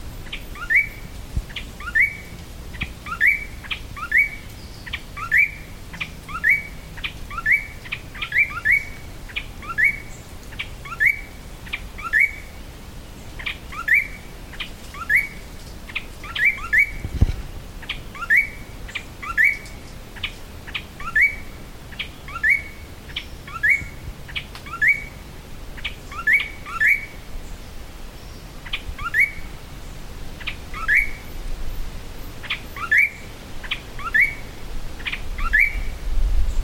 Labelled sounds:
Long-billed Wren (Cantorchilus longirostris)
- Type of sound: song
- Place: Ilhabela, São Paulo, Brazil
- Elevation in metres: 190
- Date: 2012-09-08 10:00
- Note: Two individuals answering the playback. Dense primary forest